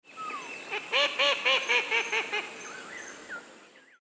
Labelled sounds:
Pacific Black Duck (Anas superciliosa)
- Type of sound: call
- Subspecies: pelewensis
- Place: Hauna (Yauenian), East Sepik Province, Papua New Guinea
- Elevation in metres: 45
- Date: 2010-06-12 17:30